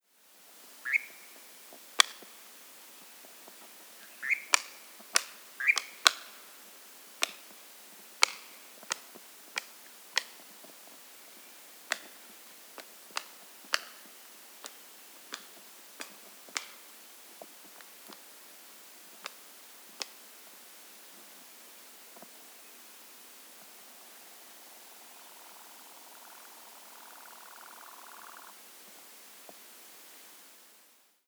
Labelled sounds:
European Nightjar (Caprimulgus europaeus)
- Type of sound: flight call
- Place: Kannusjärvi, Hamina, Kymenlaakso, Finland
- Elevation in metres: 60
- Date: 2018-06-23 23:35